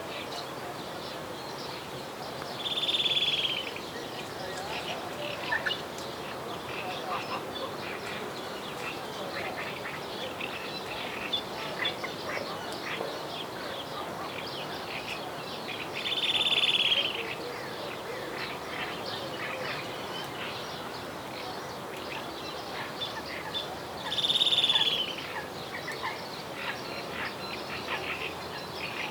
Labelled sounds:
Iraq Babbler (Argya altirostris)
- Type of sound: song